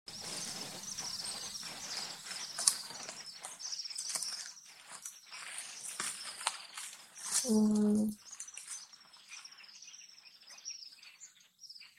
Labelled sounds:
House Swift (Apus nipalensis)
- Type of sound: flight call
- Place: Banaskantha, Gujarat, India
- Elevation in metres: 240
- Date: 2018-09-15 18:02
- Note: Group of around 40 house swift flyover Ranituk hills while calling